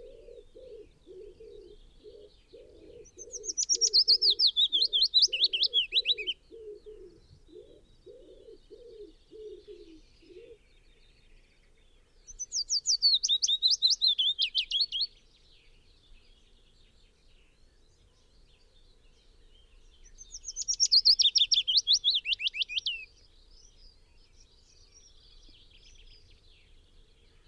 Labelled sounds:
Willow Warbler (Phylloscopus trochilus)
- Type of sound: song